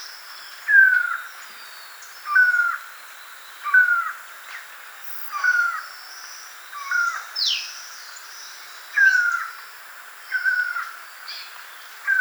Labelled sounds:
Black-crowned Antshrike (Thamnophilus atrinucha)
- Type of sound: call